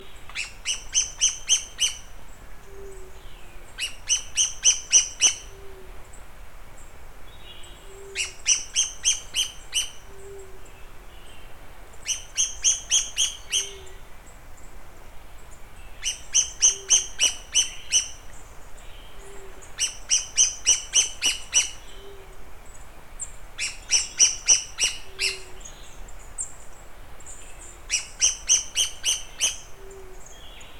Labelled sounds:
Streak-capped Treehunter (Thripadectes virgaticeps)
- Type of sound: song
- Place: Yacambu NP, Lara, Venezuela
- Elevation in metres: 1300
- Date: 1997-03-08 09:00
- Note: ID certainty 100%. (Archiv. tape 54 side A track 24 seq. B)